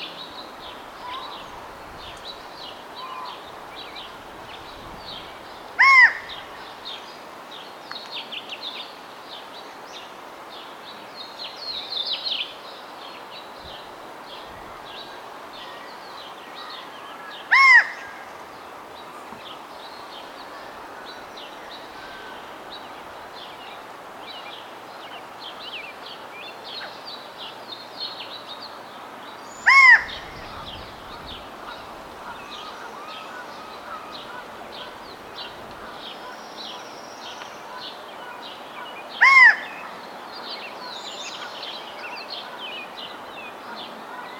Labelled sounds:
California Quail (Callipepla californica)
- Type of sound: call